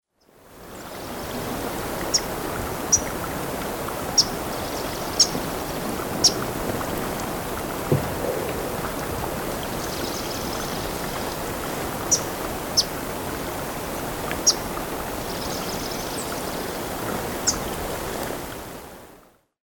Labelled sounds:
Plumbeous Sierra Finch (Geospizopsis unicolor)
- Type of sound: call, calls
- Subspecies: geospizopsis
- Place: Cotopaxi: Hacienda Yanahurco, Ecuador
- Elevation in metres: 3600